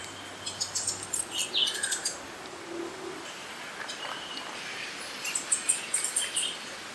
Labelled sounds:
Hooded Tanager (Nemosia pileata)
- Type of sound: song
- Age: adult
- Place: Pontal da Barra, Maceió, Alagoas, Brazil
- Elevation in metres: 0
- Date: 2022-01-08 8:33